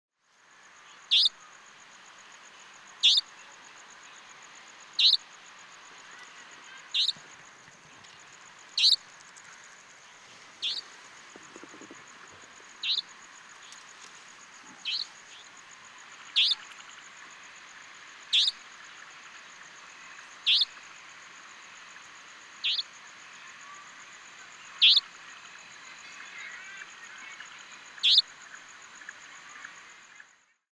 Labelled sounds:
Savanna Nightjar (Caprimulgus affinis)
- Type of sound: song
- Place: Mohan area, Corbett NP buffer zone, Uttarakhand, India
- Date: 2019-04-09 19:00